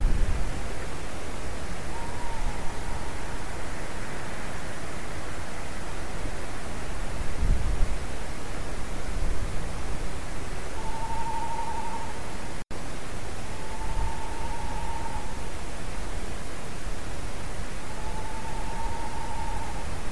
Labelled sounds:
Tawny Owl (Strix aluco)
- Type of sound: call, song, copulation(?)
- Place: Vecpils pagasts, Durbe Municipality, Latvia
- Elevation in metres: 70
- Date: 2020-02-06 06:04